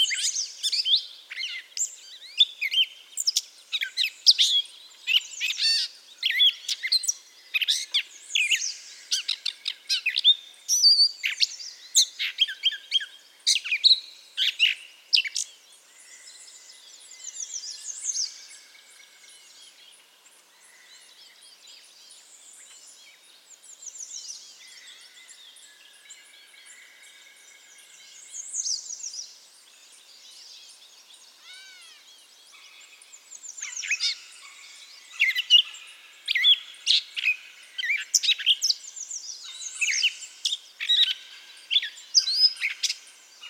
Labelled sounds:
Grey Catbird (Dumetella carolinensis)
- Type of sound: song